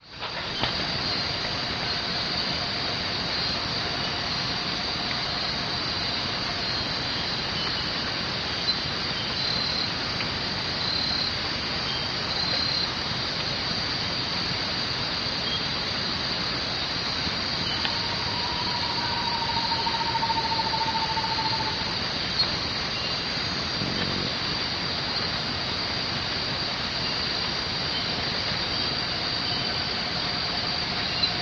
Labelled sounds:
Foothill Screech Owl (Megascops roraimae)
- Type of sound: song
- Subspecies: roraimae
- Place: 'piste Armontabo', piste de Saut Maripa, Saint-Georges, French Guiana
- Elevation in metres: 90
- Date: 2016-03-17 20:00
- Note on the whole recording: first song at 0:18 / same bird as XC316519 / filtered